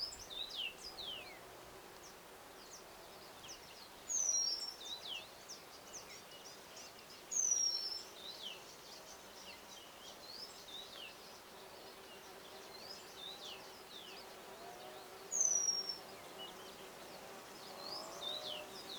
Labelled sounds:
Eurasian Penduline Tit (Remiz pendulinus)
- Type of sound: call-song